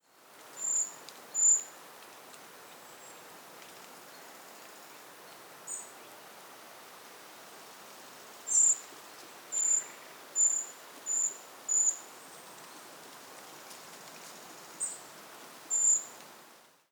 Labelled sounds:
Eurasian Treecreeper (Certhia familiaris)
- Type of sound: call
- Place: Neussargues en Pinatelle, Cantal, Auvergne-Rhône-Alpes, France
- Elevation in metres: 850
- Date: 2017-10-15 13:30